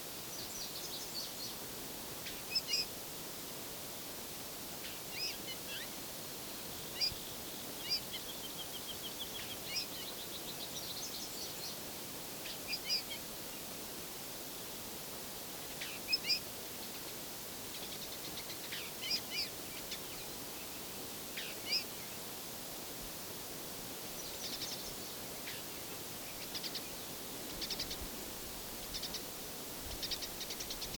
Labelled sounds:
American Goldfinch (Spinus tristis)
- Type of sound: call
- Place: Bear Canyon, Pryor Mountains, Carbon County, Montana, United States
- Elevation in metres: 1600
- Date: 2017-05-19 14:42